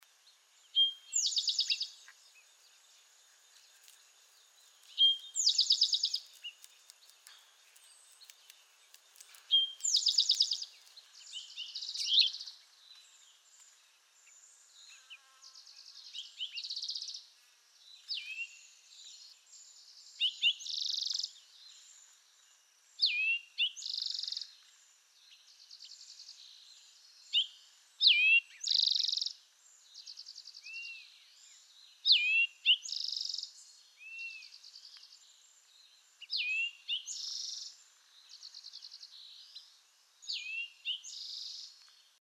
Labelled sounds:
Spotted Towhee (Pipilo maculatus)
- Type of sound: song
- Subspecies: griseipygius
- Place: Mesa El Campanero, Yécora, Sonora, Mexico
- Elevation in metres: 2100
- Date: 2018-07-30 06:15
- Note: interval shortened at 0:11; some atypical-to-me introductory notes, sometimes given separately; subspecies here less than certain, choice based on ranges in HBW; apparently somewhat clinal with montanus from not much farther north